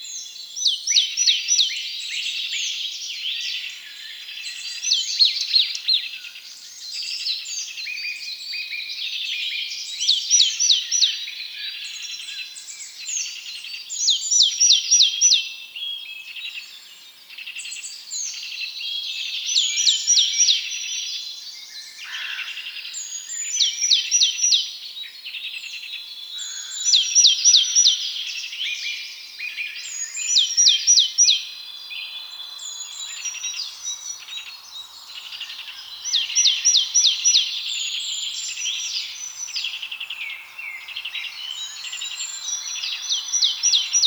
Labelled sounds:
Marsh Tit (Poecile palustris)
- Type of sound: song